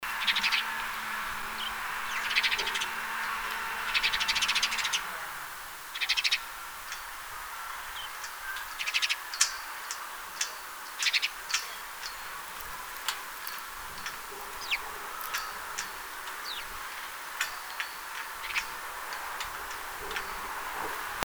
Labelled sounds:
House Sparrow (Passer domesticus)
- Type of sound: alarm call
- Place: Janowica village, Poland
- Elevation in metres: 170
- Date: 2009-07-19 12:00